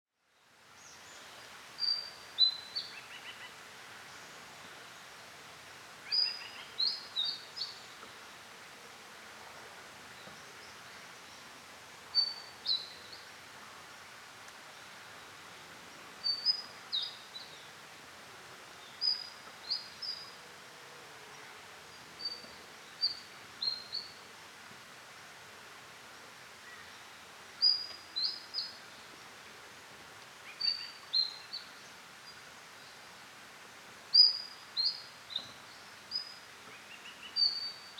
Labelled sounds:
Rufous-gorgeted Flycatcher (Ficedula strophiata)
- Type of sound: song
- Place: near Mangengoth, Helambu region, Nepal
- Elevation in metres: 3300
- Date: 2023-03-08 09:00